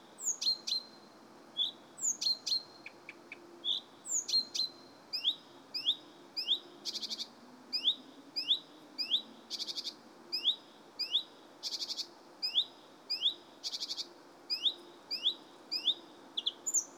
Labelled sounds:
Blyth's Reed Warbler (Acrocephalus dumetorum)
- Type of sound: song